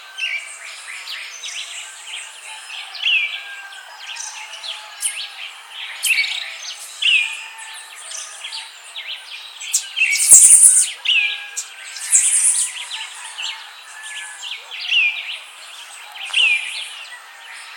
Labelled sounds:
Black-faced Grassquit (Melanospiza bicolor)